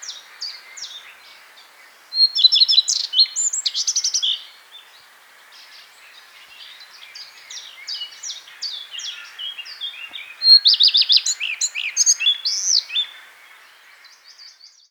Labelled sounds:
Common Redstart (Phoenicurus phoenicurus)
- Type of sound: song